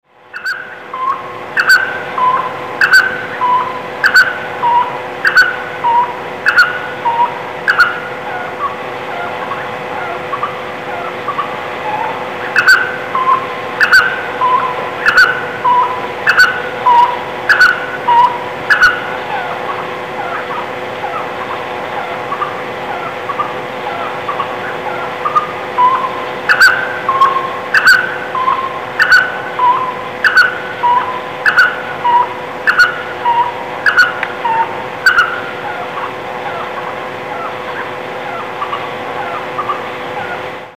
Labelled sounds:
Grey-cowled Wood Rail (Aramides cajaneus)
- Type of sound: call
- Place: Recanto Ecologico Rio da Prata, Jardim, Mato Grosso do Sul, Brazil
- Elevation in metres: 310
- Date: 2002-12-10 21:00